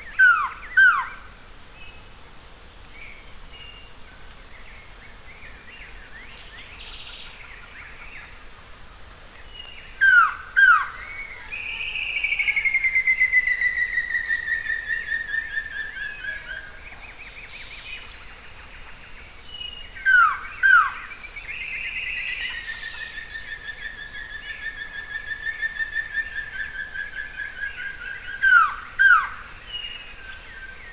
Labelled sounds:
Collared Trogon (Trogon collaris)
- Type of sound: song